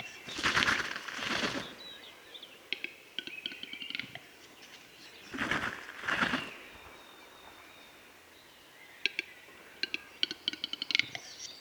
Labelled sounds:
Western Capercaillie (Tetrao urogallus)
- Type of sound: song